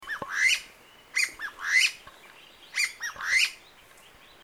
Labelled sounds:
Chinese Bamboo Partridge (Bambusicola thoracicus)
- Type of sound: song
- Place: Ruoliao, Songyang, Lishui Shi, Zhejiang Sheng, China
- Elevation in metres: 900
- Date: 2013-04-05 08:00